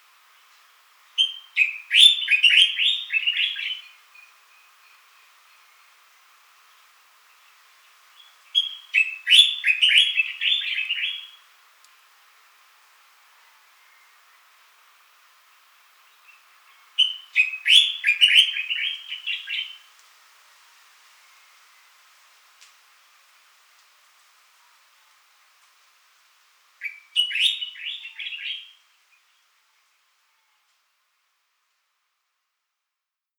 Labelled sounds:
Common Bulbul (Pycnonotus barbatus)
- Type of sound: song